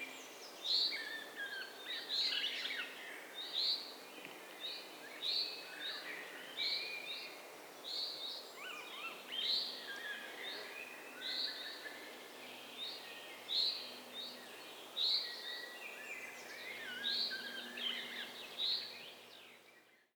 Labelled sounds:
Common Blackbird (Turdus merula)